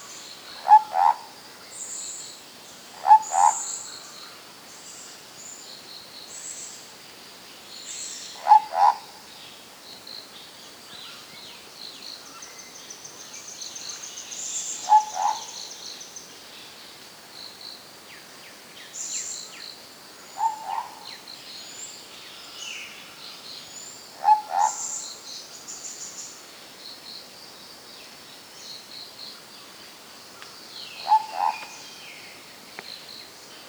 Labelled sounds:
Indian Scimitar Babbler (Pomatorhinus horsfieldii)